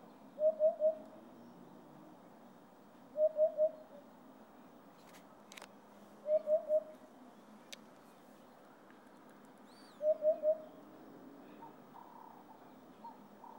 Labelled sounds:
African Hoopoe (Upupa africana)
- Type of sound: call